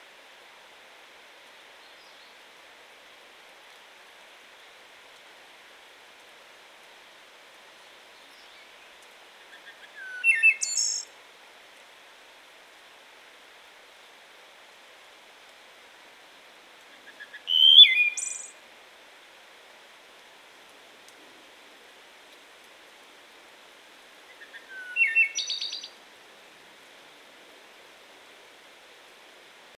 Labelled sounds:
Wood Thrush (Hylocichla mustelina)
- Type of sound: song